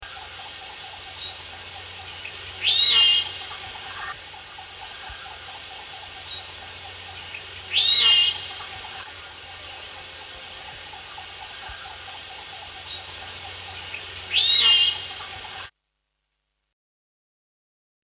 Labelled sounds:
Whitehead's Spiderhunter (Arachnothera juliae)
- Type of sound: song
- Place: Mount Kinabalu, Sabah, Borneo, Malaysia
- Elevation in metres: 1500